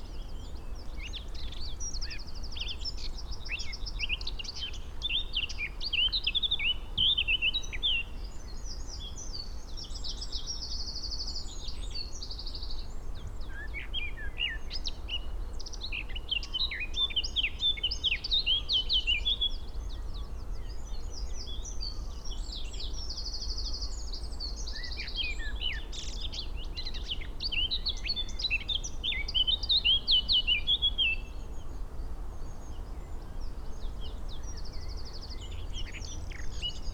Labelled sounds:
Eurasian Blackcap (Sylvia atricapilla)
- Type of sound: song